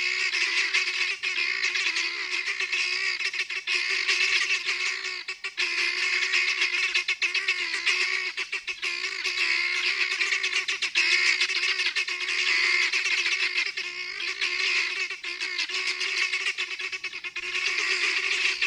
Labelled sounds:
Helmeted Guineafowl (Numida meleagris)
- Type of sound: alarm call